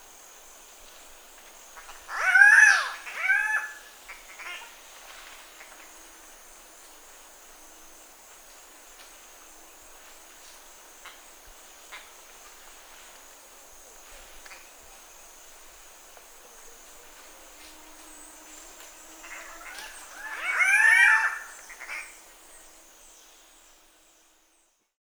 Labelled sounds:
Guianan Cock-of-the-rock (Rupicola rupicola)
- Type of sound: canto